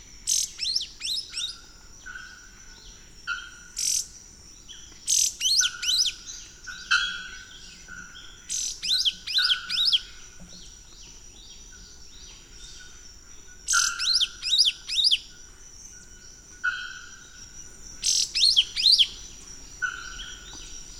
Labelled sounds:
Yellow-green Grosbeak (Caryothraustes canadensis)
- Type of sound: song